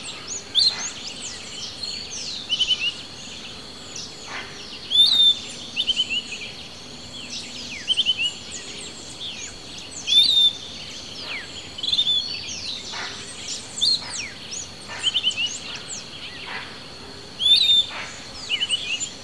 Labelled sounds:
Piratic Flycatcher (Legatus leucophaius)
- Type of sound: song